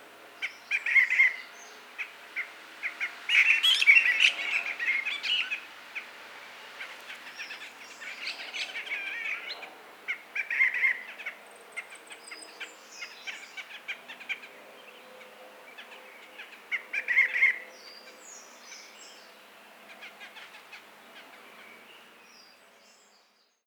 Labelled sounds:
Reunion Bulbul (Hypsipetes borbonicus)